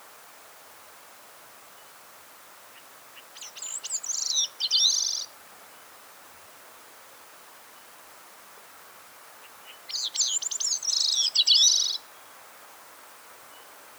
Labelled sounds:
Bicknell's Thrush (Catharus bicknelli)
- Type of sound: song